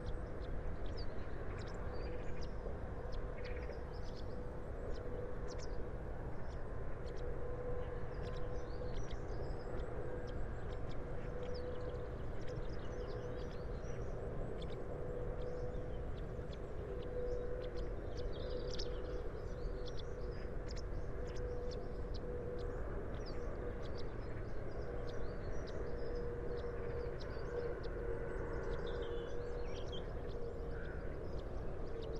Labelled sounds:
White Wagtail (Motacilla alba)
- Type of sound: Appeasement display